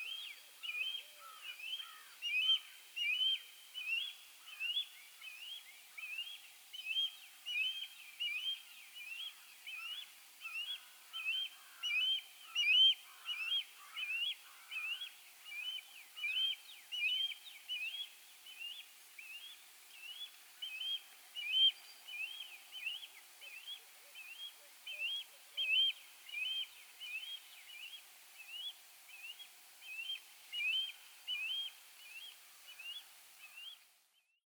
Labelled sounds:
Western Osprey (Pandion haliaetus)
- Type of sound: display flight